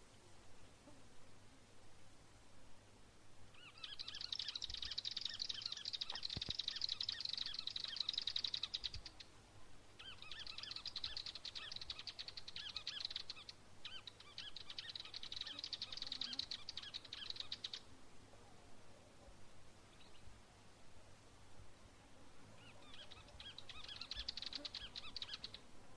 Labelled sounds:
Great Spinetail (Synallaxis hypochondriaca)